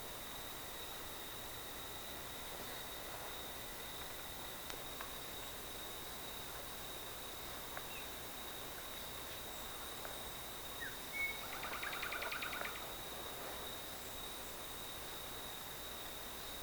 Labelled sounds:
Sepia-brown Wren (Cinnycerthia olivascens)